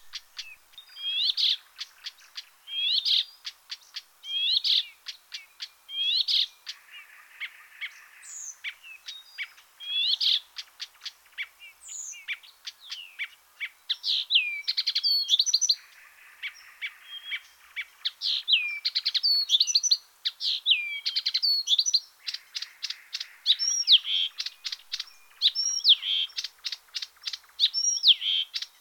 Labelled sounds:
Blyth's Reed Warbler (Acrocephalus dumetorum)